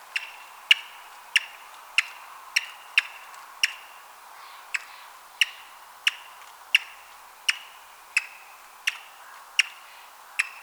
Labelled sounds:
Black-backed Woodpecker (Picoides arcticus)
- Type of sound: call